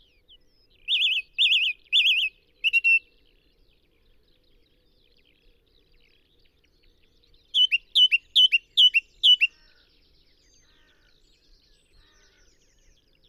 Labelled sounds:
Song Thrush (Turdus philomelos)
- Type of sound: song